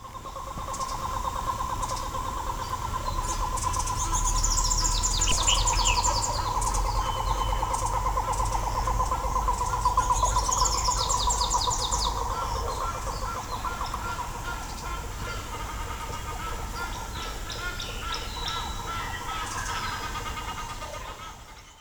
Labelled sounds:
Great Blue Turaco (Corythaeola cristata)
- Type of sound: song
- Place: Botanical Gardens Entebbe, Wakisso District, Uganda
- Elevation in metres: 1100
- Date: 2013-06-09 08:30